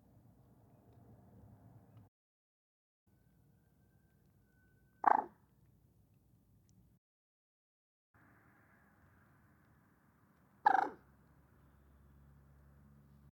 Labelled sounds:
Common Moorhen (Gallinula chloropus)